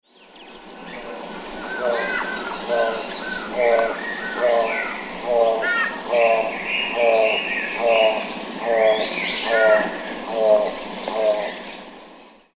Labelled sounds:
Spot-billed Toucanet (Selenidera maculirostris)
- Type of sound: canto
- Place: RPPN Serra Bonita, Brazil
- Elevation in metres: 865
- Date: 2019-09-02 09:15